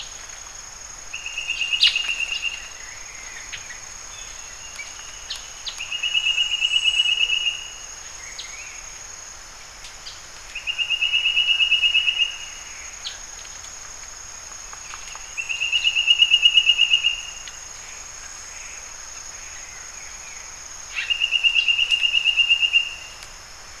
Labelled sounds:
Trilling Gnatwren (Ramphocaenus melanurus)
- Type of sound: song
- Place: Carajás, Aguas Claras area, Pará, Brazil
- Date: 2005-01-13 08:00
- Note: ID certainty 100%. (Archiv. tape 353 side A track 29 seq. B)